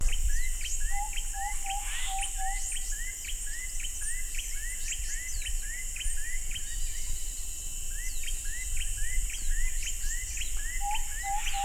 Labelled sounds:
Oriental White-Eye (Zosterops palpebrosus)
- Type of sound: call
- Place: Planted Forests Zone, Wildlife Buffer, Sarawak, Malaysia
- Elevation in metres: 220
- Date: 2011-04-02 08:30